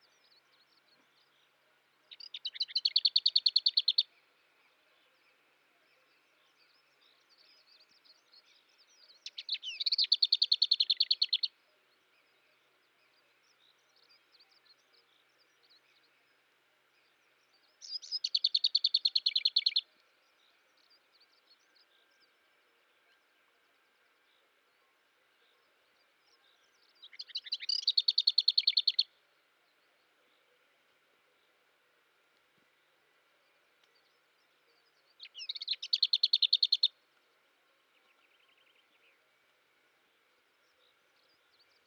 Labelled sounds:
Lesser Whitethroat (Curruca curruca)
- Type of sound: song